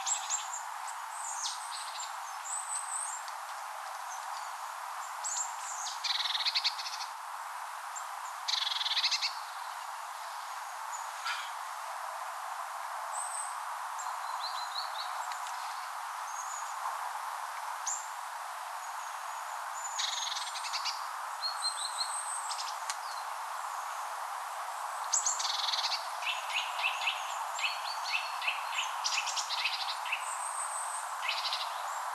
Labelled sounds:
Eurasian Blue Tit (Cyanistes caeruleus)
- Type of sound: alarm call